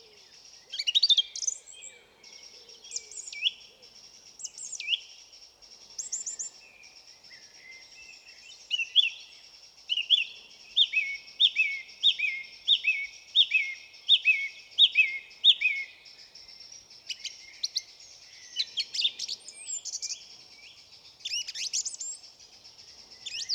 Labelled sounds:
Song Thrush (Turdus philomelos)
- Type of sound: song